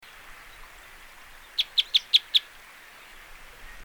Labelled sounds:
Red Crossbill (Loxia curvirostra)
- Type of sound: call
- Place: El Barco de Ávila - Piedrahíta (Alto Tormes y Valle del Corneja) (near Hoyos del Espino), Ávila, Castilla y León, Spain
- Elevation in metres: 1400
- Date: 2017-05-01 15:00
- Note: calls from immature/female from tree